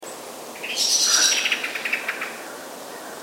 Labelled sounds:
Common Blackbird (Turdus merula)
- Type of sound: alarm call
- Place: Boswachterij Gees, Netherlands
- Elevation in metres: 0
- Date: 2010-11-19